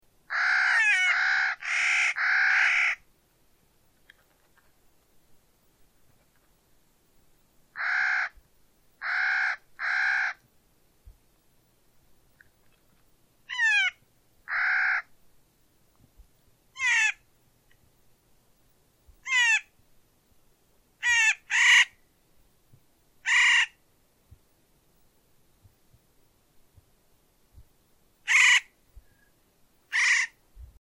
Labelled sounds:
Clark's Nutcracker (Nucifraga columbiana)
- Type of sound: call
- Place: Cebolla Mesa campground, Taos county, NM, United States
- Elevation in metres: 2200
- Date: 2016-10-09 08:50
- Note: Both birds in snag about 15 ft above the ground, calling back and forth. Chilly lightly overcast morning. Recorded with Sennheiser MKE 600 mic attached to iPhone